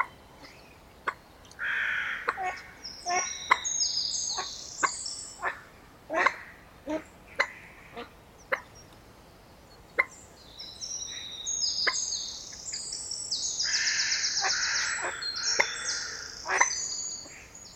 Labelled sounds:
Common Moorhen (Gallinula chloropus)
- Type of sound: call